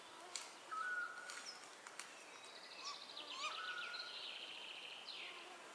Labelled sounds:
Eurasian Jay (Garrulus glandarius)
- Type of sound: imitation
- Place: Sobibór Forest, Włodawa, włodawski, lubelskie, Poland
- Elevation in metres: 170
- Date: 2022-06-03 19:50
- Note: wet mixed forest with marshes (Otus scops mimicry?)